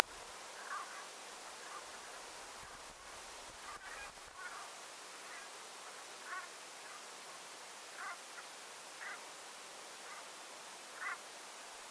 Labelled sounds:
Brant Goose (Branta bernicla)
- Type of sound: nocturnal flight call
- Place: Augan, Morbihan, Bretagne, France
- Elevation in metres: 90
- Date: 2020-04-01 23:30